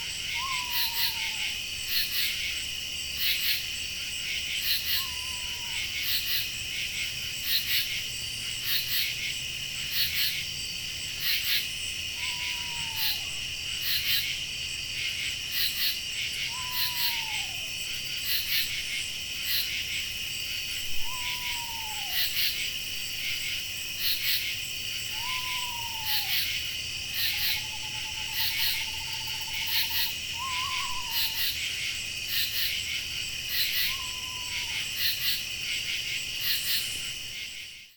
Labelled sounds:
Eastern Screech Owl (Megascops asio)